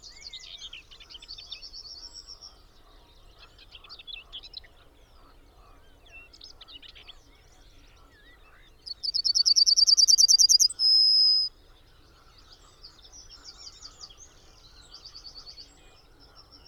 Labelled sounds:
Yellowhammer (Emberiza citrinella)
- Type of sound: song